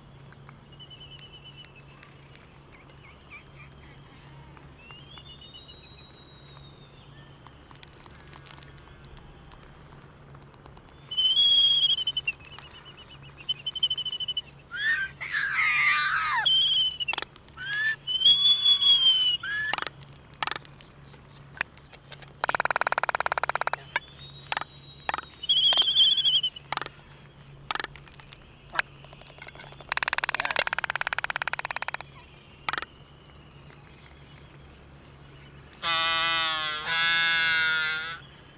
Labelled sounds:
Laysan Albatross (Phoebastria immutabilis)